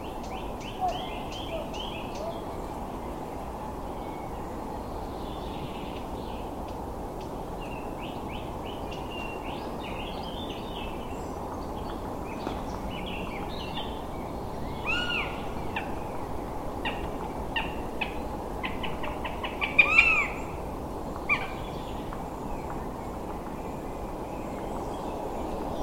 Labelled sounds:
Northern Goshawk (Accipiter gentilis)
- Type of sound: call